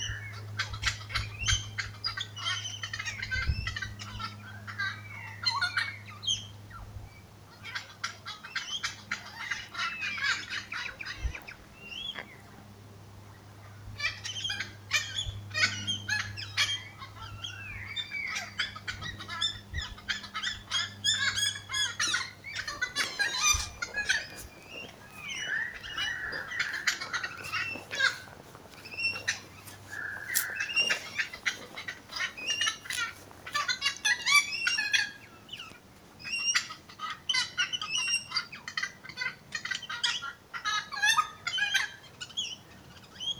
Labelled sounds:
Noisy Friarbird (Philemon corniculatus)
- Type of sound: song